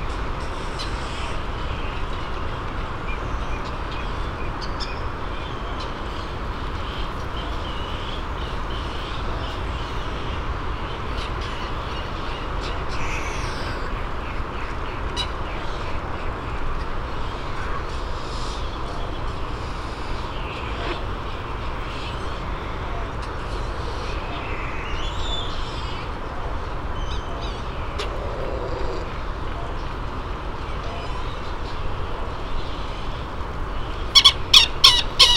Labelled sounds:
Bonin Petrel (Pterodroma hypoleuca)